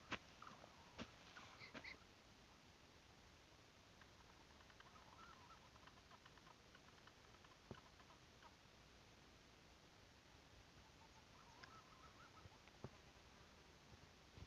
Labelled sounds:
Andean Goose (Chloephaga melanoptera)
- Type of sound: alarm call, subsong
- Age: adult
- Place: Pica (near Pena Blanca), Tamarugal, Tarapacá, Chile
- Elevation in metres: 3900
- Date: 2020-12-11 09:11
- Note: Close to the nest